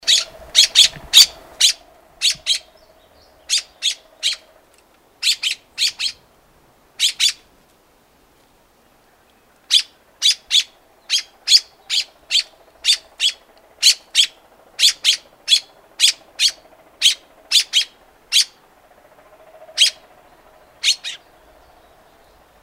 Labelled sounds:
Woodhouse's Scrub Jay (Aphelocoma woodhouseii)
- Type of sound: call
- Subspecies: texana
- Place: Warbler Vista, Balcones Canyonlands NWR, Williamson County, Texas, United States
- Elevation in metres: 360
- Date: 2013-06-27 09:00
- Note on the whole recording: Juvenile bird in brushy, juniper habitat